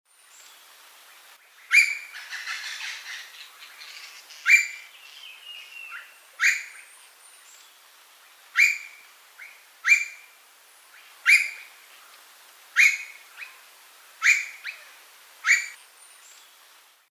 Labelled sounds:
Russet-backed Oropendola (Psarocolius angustifrons)
- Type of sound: call, calls
- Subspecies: angustifrons
- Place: Napo: 'Cabañas San Isidro', 1-2 km SW Cosanga, Ecuador
- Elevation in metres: 2050